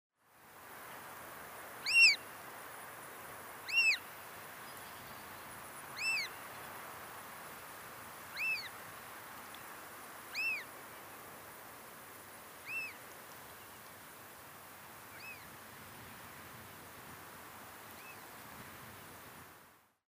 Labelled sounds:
American Oystercatcher (Haematopus palliatus)
- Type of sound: flight call
- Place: Cape Hatteras (near Buxton), Dare County, North Carolina, United States
- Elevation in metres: 0
- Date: 2015-07-09 12:09
- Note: high in flight